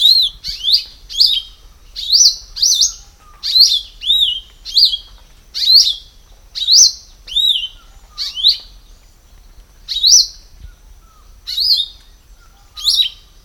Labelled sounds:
Principe Seedeater (Crithagra rufobrunnea)
- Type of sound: call